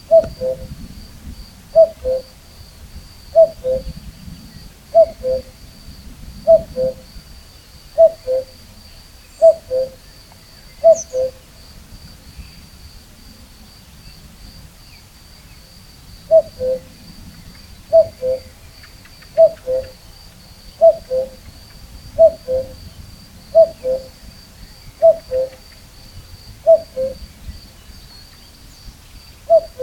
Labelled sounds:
Common Cuckoo (Cuculus canorus)
- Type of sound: song